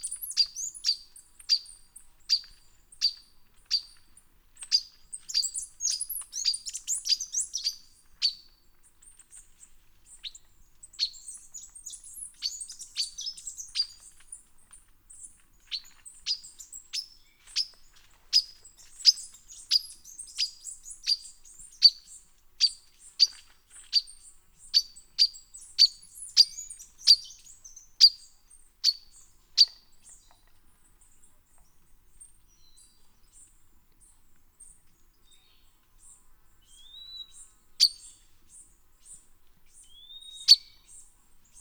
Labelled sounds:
Buffy Tuftedcheek (Pseudocolaptes lawrencii)
- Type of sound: call